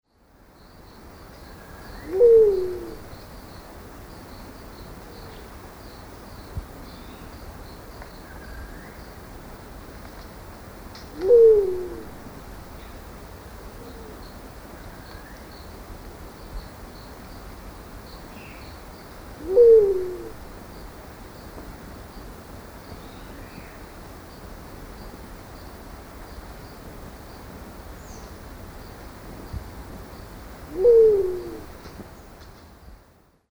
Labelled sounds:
Ochre-bellied Dove (Leptotila ochraceiventris)
- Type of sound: song
- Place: Manabí: Cerro San Sebastián, Ecuador
- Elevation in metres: 500